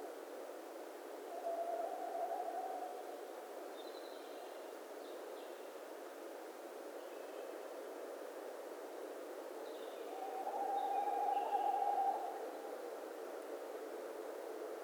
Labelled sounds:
Tawny Owl (Strix aluco)
- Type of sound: song